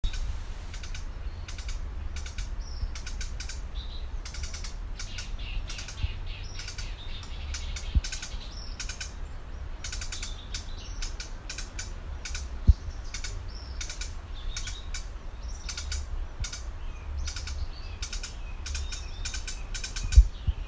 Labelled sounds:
Rufous-and-white Wren (Thryophilus rufalbus)
- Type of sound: call
- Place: University of Georgia, Costa Rica
- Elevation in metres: 1100
- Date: 2017-09-04 08:00